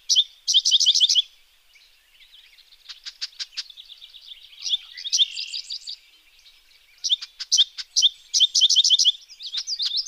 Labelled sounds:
Dickcissel (Spiza americana)
- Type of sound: song